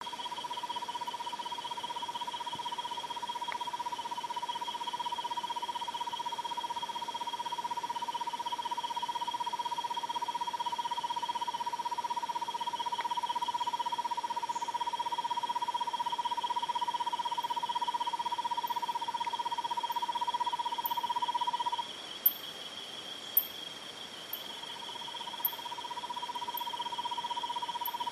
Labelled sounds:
Buff-fronted Owl (Aegolius harrisii)
- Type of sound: song
- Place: Itapecerica, Minas Gerais, Brazil
- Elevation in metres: 850
- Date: 2013-04-28 19:30